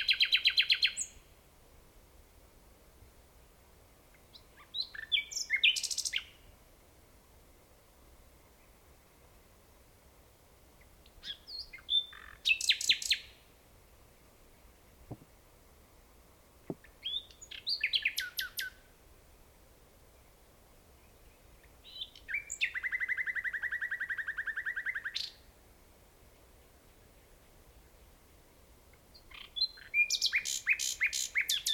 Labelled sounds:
Common Nightingale (Luscinia megarhynchos)
- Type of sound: song